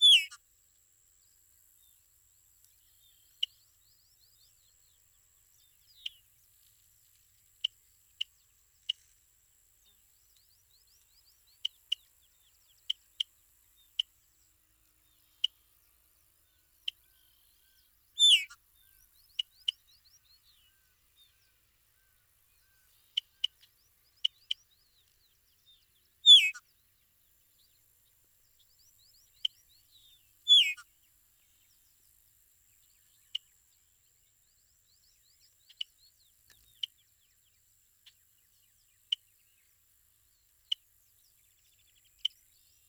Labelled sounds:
Red-winged Blackbird (Agelaius phoeniceus)